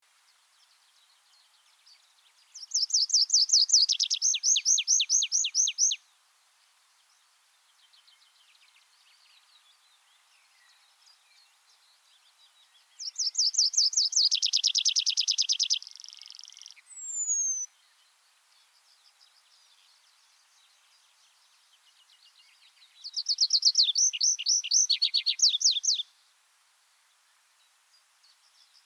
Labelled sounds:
Tree Pipit (Anthus trivialis)
- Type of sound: song
- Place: Beuningen, Losser, Overijssel, Netherlands
- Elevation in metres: 30
- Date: 2013-05-18 15:00